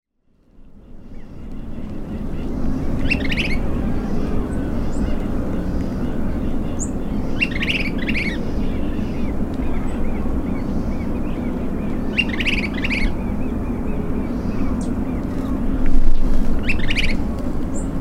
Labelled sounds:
Brown-crested Flycatcher (Myiarchus tyrannulus)
- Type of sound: song, domestic dogs
- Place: Universidade Federal de São Carlos (UFSCar - campus Sorocaba), Sorocaba, São Paulo, Brazil
- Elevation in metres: 650
- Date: 2016-07-08 06:43